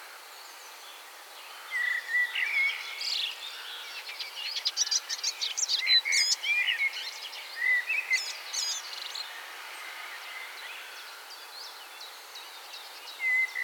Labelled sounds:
Icterine Warbler (Hippolais icterina)
- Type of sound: song
- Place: Gemeinde Schlins (near Schlins), Feldkirch, Vorarlberg, Austria
- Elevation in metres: 600
- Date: 2018-05-03
- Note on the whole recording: in a very dense shrub in a meadow (Magerwiese), on migration